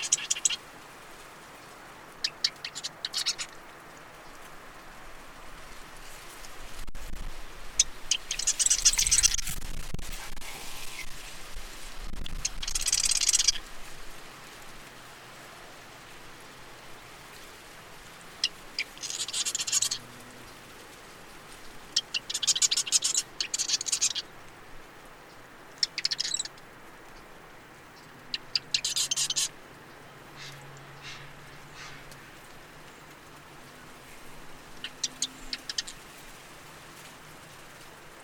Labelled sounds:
Marsh Wren (Cistothorus palustris)